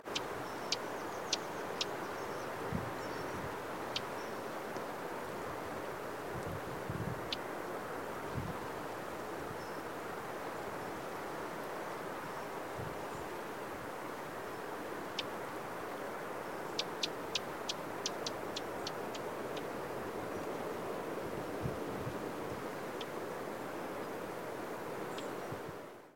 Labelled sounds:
Dusky Warbler (Phylloscopus fuscatus)
- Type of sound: call
- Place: North Norfolk District (near Cromer), Norfolk, England, United Kingdom
- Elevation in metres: 70
- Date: 2016-10-09 07:30
- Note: Recording not modified. High pass and low pass filters added. Vegetation - Brambles and Willowherb- Bird no more than 3 ft off the ground